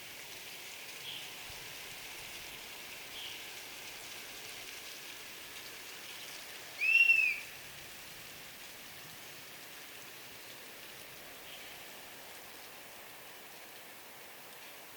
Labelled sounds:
Dusky-capped Flycatcher (Myiarchus tuberculifer)
- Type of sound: call